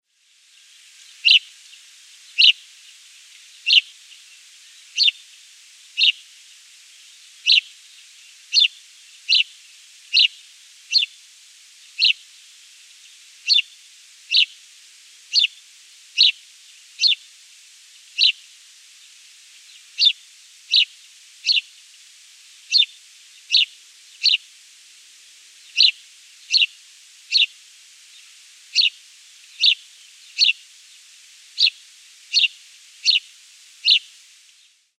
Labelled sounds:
House Sparrow (Passer domesticus)
- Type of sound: song
- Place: Chubut, Argentina